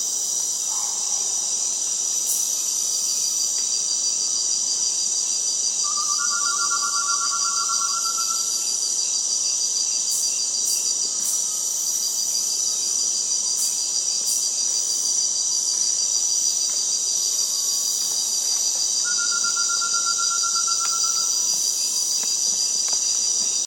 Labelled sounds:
Amazonian Pygmy Owl (Glaucidium hardyi)